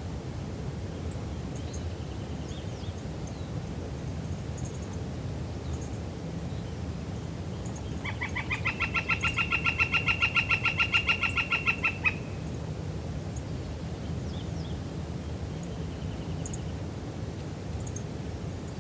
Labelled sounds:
Northern Flicker (Colaptes auratus)
- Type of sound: call